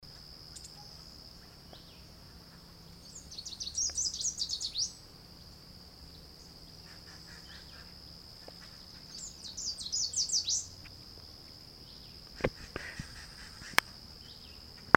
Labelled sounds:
Chestnut-capped Warbler (Basileuterus delattrii)
- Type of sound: song
- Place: El Tizatillo, near Tegucigalpa, Honduras
- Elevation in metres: 1300
- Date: 2015-10-25 09:30